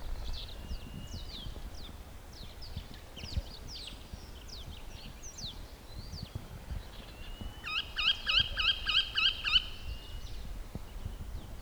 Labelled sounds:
Red-throated Wryneck (Jynx ruficollis)
- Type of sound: call